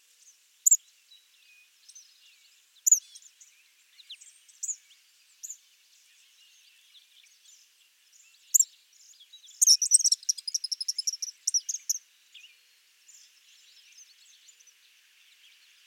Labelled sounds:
Eastern Kingbird (Tyrannus tyrannus)